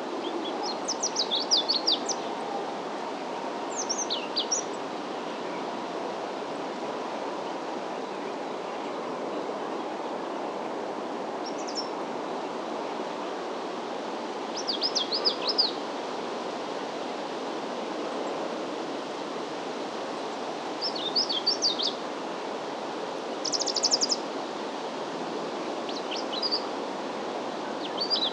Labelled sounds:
Pallas's Leaf Warbler (Phylloscopus proregulus)
- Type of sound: song
- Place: 浙江, China
- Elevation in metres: 4
- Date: 2024-03-19 9:40
- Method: in net